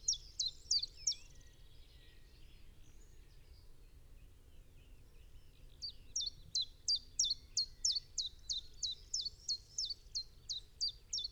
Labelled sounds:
Common Chiffchaff (Phylloscopus collybita)
- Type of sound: song